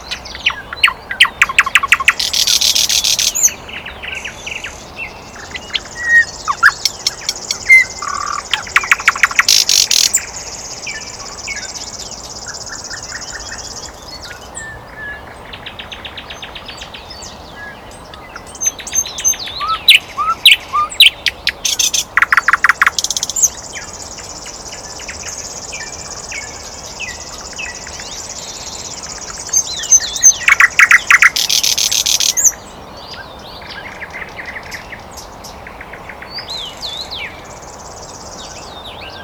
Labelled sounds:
Thrush Nightingale (Luscinia luscinia)
- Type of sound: song